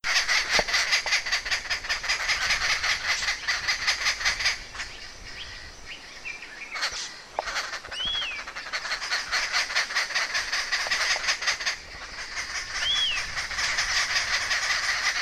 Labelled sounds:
Arrow-marked Babbler (Turdoides jardineii)
- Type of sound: call
- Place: Bruce-Miller Farm, Choma, Southern, Zambia
- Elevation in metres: 1200
- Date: 2014-01-10 16:00